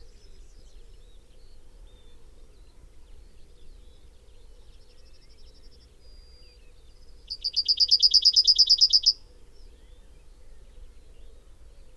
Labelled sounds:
Yellowhammer (Emberiza citrinella)
- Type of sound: song